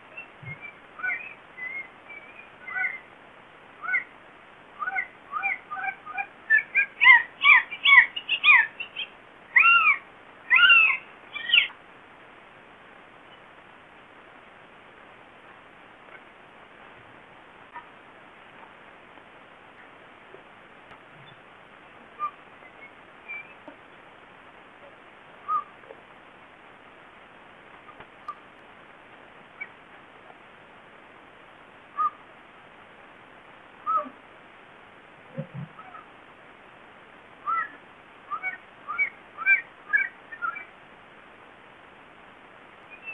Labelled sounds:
Racket-tailed Roller (Coracias spatulatus)